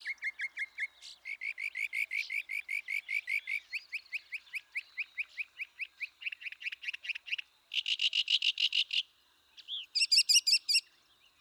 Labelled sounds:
Northern Mockingbird (Mimus polyglottos)
- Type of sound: imitation, song, mimicry/imitation
- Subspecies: polyglottos
- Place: San Pablo Etla, San Pablo Etla, Oaxaca, Mexico
- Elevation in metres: 1800
- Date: 2022-06-14 09:13